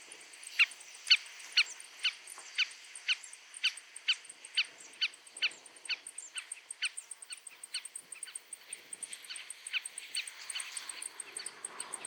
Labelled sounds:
Collared Pratincole (Glareola pratincola)
- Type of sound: call, flight call
- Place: Arles, Bouches-du-Rhône, Provence-Alpes-Côte d'Azur, France
- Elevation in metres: 0
- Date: 2017-07-09 16:00